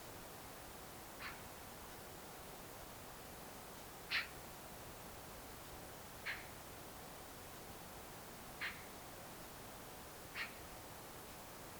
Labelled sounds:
Eurasian Magpie (Pica pica)
- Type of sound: call
- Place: Gäfner Höhe, Laterns, Vorarlberg, Austria
- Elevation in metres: 1800
- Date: 2021-10-20 13:45